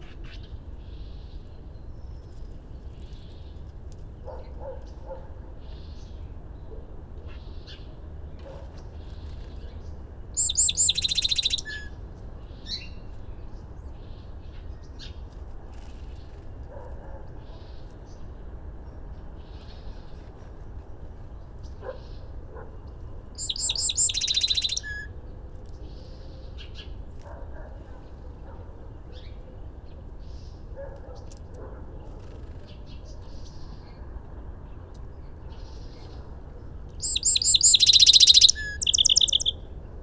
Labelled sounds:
Song Sparrow (Melospiza melodia)
- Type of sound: song